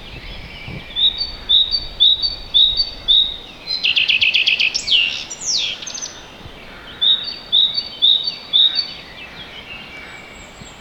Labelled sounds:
Common Redstart (Phoenicurus phoenicurus)